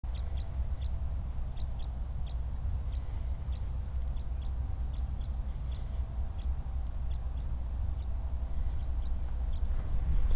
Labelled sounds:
Red Crossbill (Loxia curvirostra)
- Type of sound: flight call
- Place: Noyabrsk, Gorod Noyabr'sk, Yamalo-Nenetskiy, Russian Federation
- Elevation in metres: 120
- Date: 2018-05-28 05:30